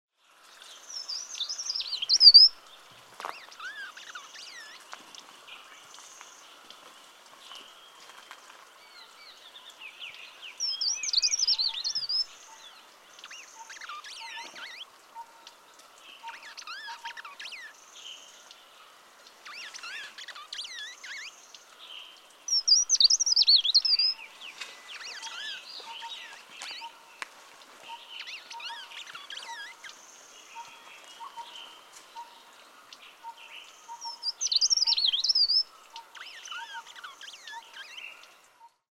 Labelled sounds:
Scaly-breasted Cupwing (Pnoepyga albiventer)
- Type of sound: song
- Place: Eagle Nest, Lama camp area, Arrunachal Pradesh, India
- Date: 2018-03-30 06:30
- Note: Song and some subsong